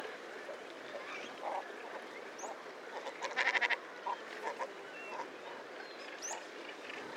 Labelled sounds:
Great Cormorant (Phalacrocorax carbo)
- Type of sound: call
- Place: Great Saltee Island, Wexford, County Wexford, Ireland
- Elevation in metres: 20
- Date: 2022-07-10 11:00